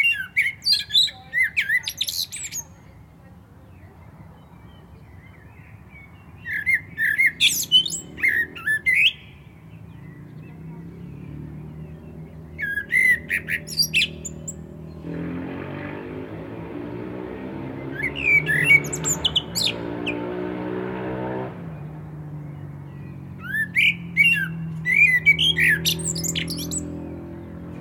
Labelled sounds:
Common Blackbird (Turdus merula)
- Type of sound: song